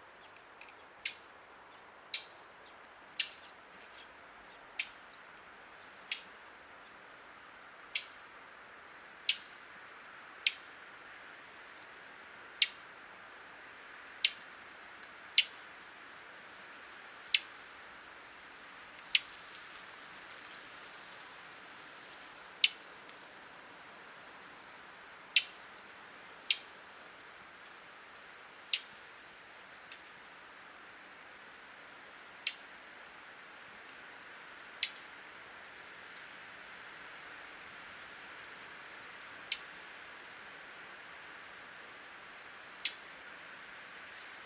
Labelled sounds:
Red Fox Sparrow (Passerella iliaca)
- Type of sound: call